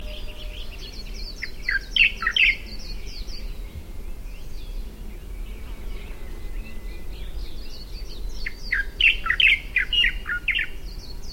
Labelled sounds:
Light-vented Bulbul (Pycnonotus sinensis)
- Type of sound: song
- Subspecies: sinensis
- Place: Hunan province, Bai Yun Zhen, China
- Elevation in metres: 150
- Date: 2010-06-26